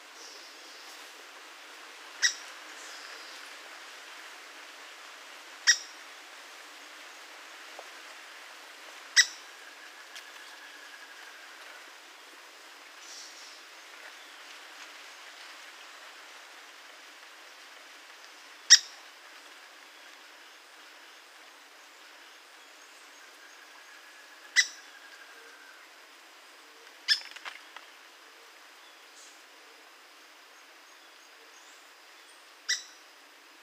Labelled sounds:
White-throated Spadebill (Platyrinchus mystaceus)
- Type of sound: call